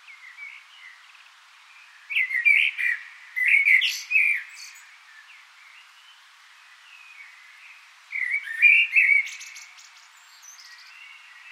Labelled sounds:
Common Blackbird (Turdus merula)
- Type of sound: song